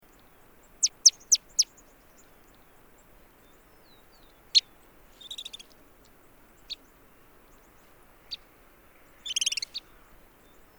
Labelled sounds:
Buff-winged Cinclodes (Cinclodes fuscus)
- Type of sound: call
- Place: Garibaldi Pass, Tierra del Fuego, Argentina
- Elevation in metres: 640
- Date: 2011-11-01 13:00